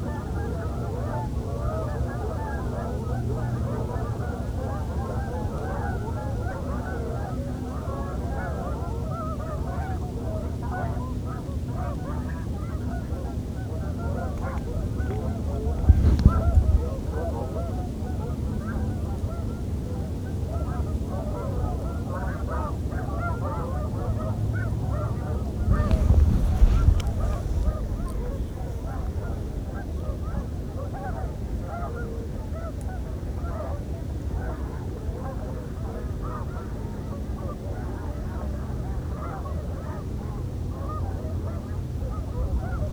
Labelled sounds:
Snow Goose (Anser caerulescens)
- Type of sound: call